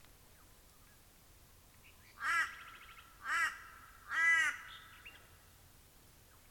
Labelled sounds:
Torresian Crow (Corvus orru)
- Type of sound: call
- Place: Broome Bird Observatory - Malurus Trail, Shire of Broome, Western Australia, Australia
- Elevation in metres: 10
- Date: 2022-04-20 06:30